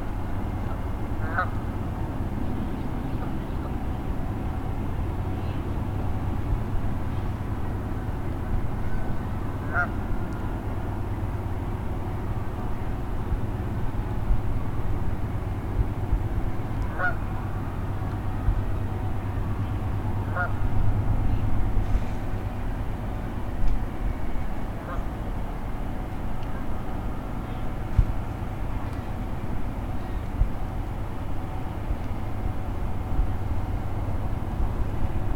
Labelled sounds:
Canada Goose (Branta canadensis)
- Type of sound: call